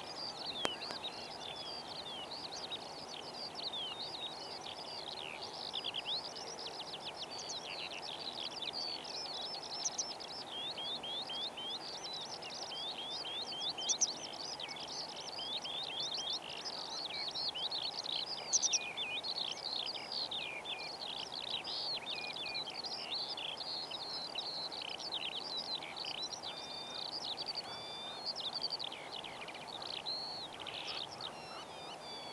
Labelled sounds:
Eurasian Skylark (Alauda arvensis)
- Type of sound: song